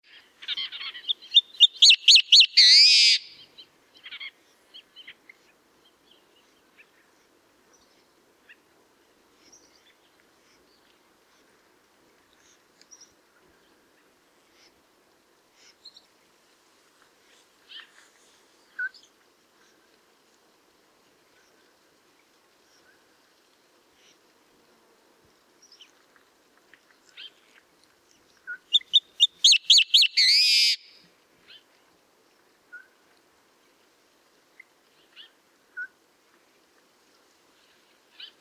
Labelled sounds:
Long-tailed Meadowlark (Leistes loyca)
- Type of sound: song
- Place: PN Yerba Loca, Chile
- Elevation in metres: 2100
- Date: 2014-03-09 08:30